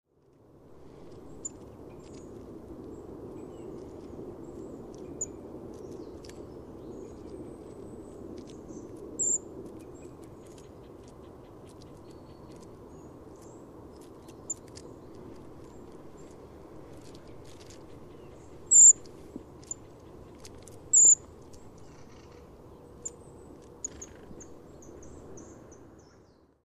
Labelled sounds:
Eurasian Treecreeper (Certhia familiaris)
- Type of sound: call
- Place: Viernheimer Heide, Lampertheim, Hessen, Germany
- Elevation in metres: 100
- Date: 2012-11-11 10:20
- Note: Bird foraging in upper level of a young pine tree, approximately 3,5m high. Migrant. Recording equipment: Telinga Pro 7 Stereo Dat mic, Sound Devices 702